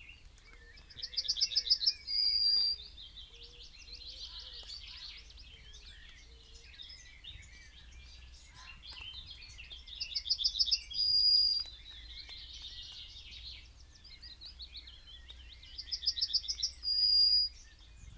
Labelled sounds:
Yellowhammer (Emberiza citrinella)
- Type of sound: song